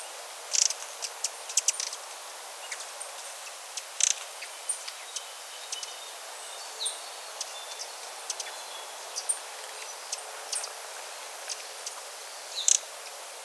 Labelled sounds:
Mexican Violetear (Colibri thalassinus)
- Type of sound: call, flight call
- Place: Coajomulco, Huitzilac, Morelos, Mexico
- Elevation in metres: 2600
- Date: 2020-11-28 07:00